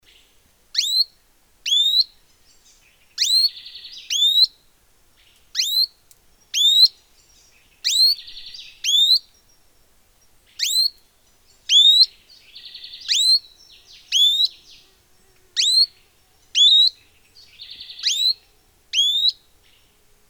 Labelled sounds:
Ochre-cheeked Spinetail (Synallaxis scutata)
- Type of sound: call, song
- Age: adult
- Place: Road to Remanso, Lençóis, Chapada Diamantina, BA, Brazil
- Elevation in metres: 480
- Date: 2020-08-24 07:00